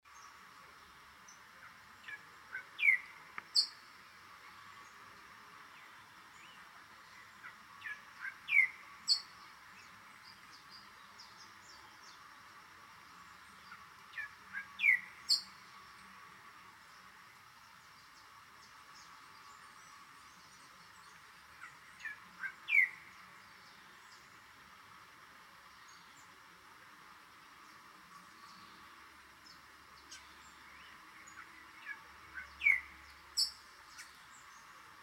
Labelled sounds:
Streaked Saltator (Saltator striatipectus)
- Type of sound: song
- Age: adult
- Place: Fusagasugá, Cundinamarca, Barrio Manila, Colombia
- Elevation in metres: 1699
- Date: 2019-12-27 12:25
- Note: Decreased noise. S. striatipectus sings while S. coerulescens eats fruit on the same tree in Solanaceae